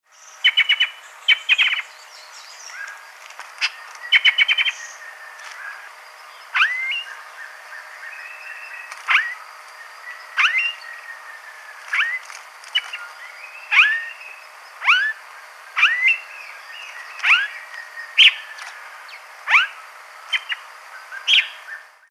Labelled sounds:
Variable Oriole (Icterus pyrrhopterus)
- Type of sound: song
- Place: Quinto Potrero, Caaguazu, Paraguay
- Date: 2002-09-03